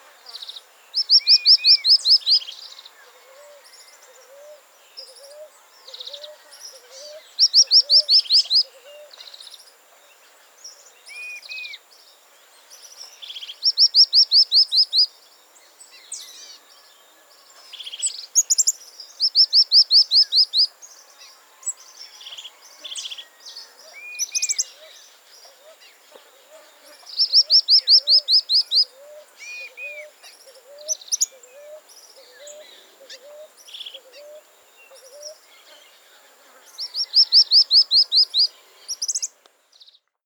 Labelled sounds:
Tropical Gnatcatcher (Polioptila plumbea)
- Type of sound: song
- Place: Mana Dulce, Cundinamarca, Colombia
- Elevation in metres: 380
- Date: 2020-06-15 08:00